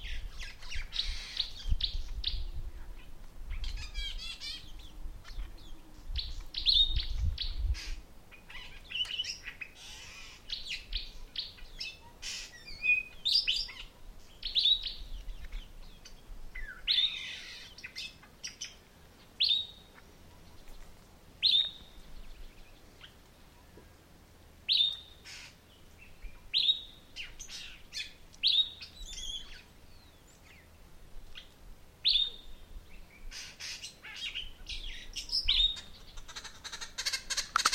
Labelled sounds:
Black-bellied Starling (Notopholia corusca)
- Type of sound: call